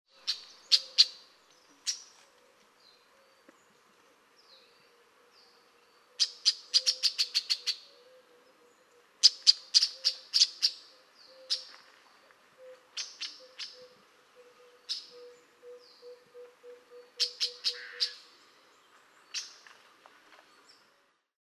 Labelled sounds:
Northern Puffback (Dryoscopus gambensis)
- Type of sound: call
- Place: Bishangari area, Lake Langano, Ethiopia
- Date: 2015-12-08 11:30